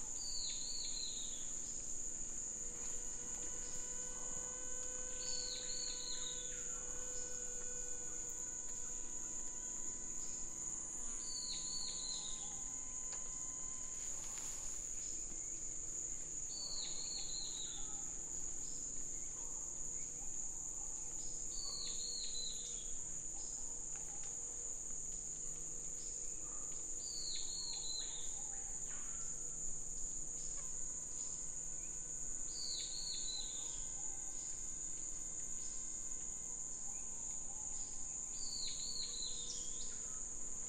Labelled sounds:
Yellow-crowned Elaenia (Myiopagis flavivertex)
- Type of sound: song